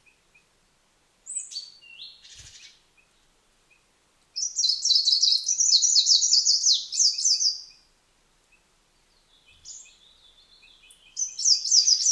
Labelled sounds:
Greenish Warbler (Phylloscopus trochiloides)
- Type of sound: song